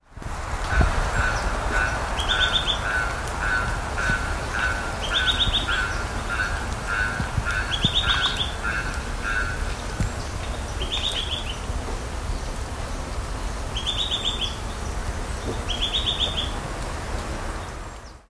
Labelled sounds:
Orange-bellied Manakin (Lepidothrix suavissima)
- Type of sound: song
- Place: La Escalera, Bolívar, Venezuela
- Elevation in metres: 1400
- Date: 2009-04-22 00:00